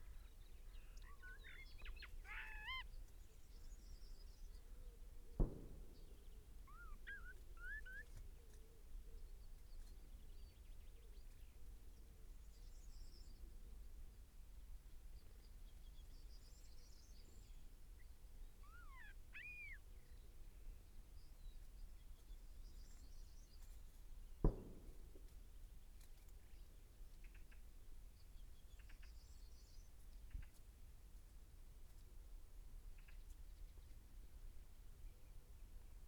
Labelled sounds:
Common Blackbird (Turdus merula)
- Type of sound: song
- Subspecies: merula
- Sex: male
- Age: adult
- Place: Ryedale District, (near West Lutton), North Yorkshire, England, United Kingdom
- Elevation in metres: 90
- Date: 2021-04-18 06:38